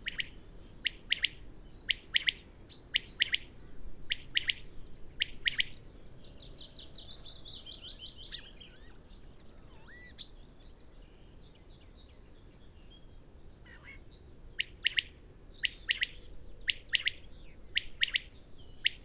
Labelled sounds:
Common Quail (Coturnix coturnix)
- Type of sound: call